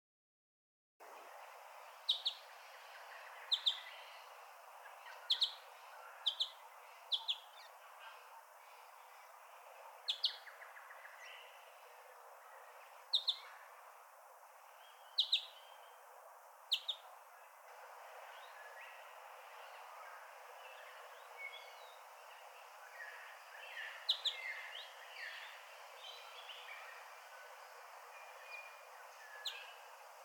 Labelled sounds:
New Holland Honeyeater (Phylidonyris novaehollandiae)
- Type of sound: subsong
- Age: adult
- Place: Happy Valley/Reynella East Wetlands (near Happy Valley), City of Onkaparinga, South Australia, Australia
- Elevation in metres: 110
- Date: 2022-09-03 16:45
- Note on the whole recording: High Pass filter at 250hrtz Normalize at -3db Noise filter reduction Four birds actively foraging among the mid stratum of shrub foliage, noisy and conspicuous